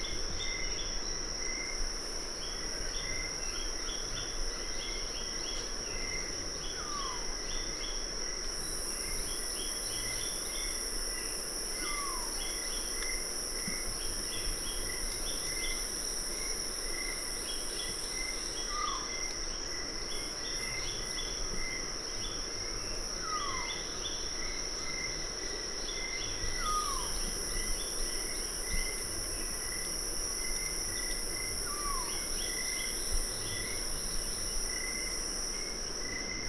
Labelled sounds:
Bar-tailed Trogon (Apaloderma vittatum)
- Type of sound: call